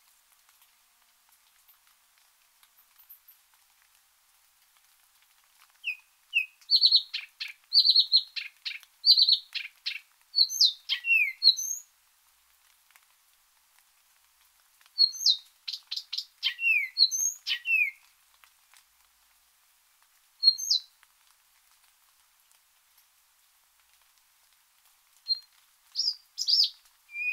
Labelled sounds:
Blyth's Reed Warbler (Acrocephalus dumetorum)